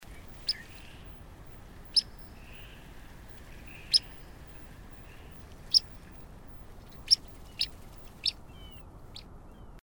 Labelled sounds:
Red Phalarope (Phalaropus fulicarius)
- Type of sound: flight call
- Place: Leadbetter Point, Pacific Co., WA, United States
- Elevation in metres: 0
- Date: 2009-11-08 12:00
- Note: A bird almost entirely in basic plumage, a few alternate feathers lingered on the nape/sides of neck